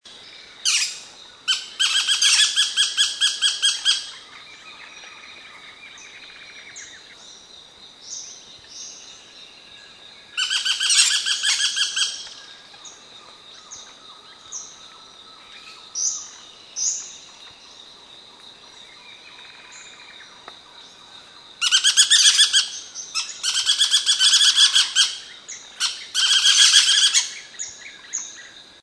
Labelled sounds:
White-eared Parakeet (Pyrrhura leucotis)
- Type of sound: calls of a flock
- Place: Macarani, Reserva do Passarinho, state of Bahia, Brazil
- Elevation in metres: 700
- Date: 2010-06-21